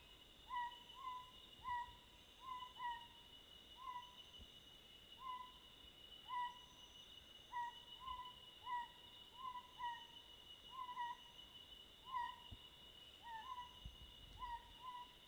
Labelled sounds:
Sao Tome Scops Owl (Otus hartlaubi)